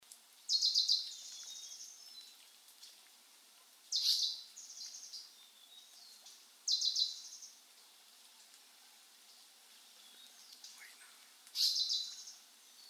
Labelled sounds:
Ashy Prinia (Prinia socialis)
- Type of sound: song, subsong
- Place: Maina Curtorim lake & Surrounding, Curtorim, South Goa, Goa, India
- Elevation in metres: 0
- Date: 2020-11-17 11:30